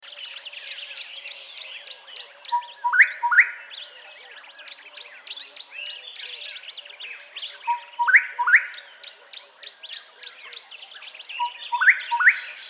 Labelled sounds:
Gorgeous Bushshrike (Telophorus viridis)
- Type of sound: song
- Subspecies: quadricolor
- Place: Mkhuze Game Reserve, Kwazulu-Natal, South Africa
- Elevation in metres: 120
- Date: 2019-11-06 05:51